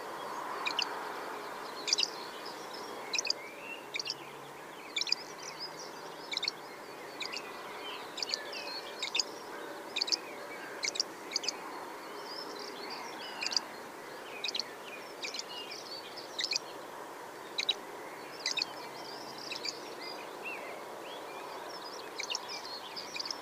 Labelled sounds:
Great Grey Shrike (Lanius excubitor)
- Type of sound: song